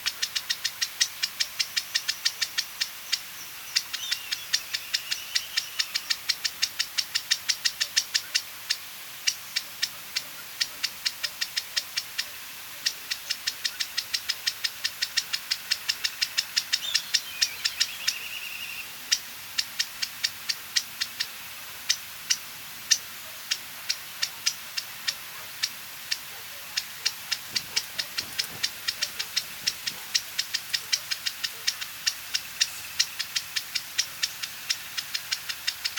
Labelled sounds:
Savi's Warbler (Locustella luscinioides)
- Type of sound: call
- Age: adult
- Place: Zagreb, City of Zagreb, Croatia
- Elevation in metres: 110
- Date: 2023-08-16 19:00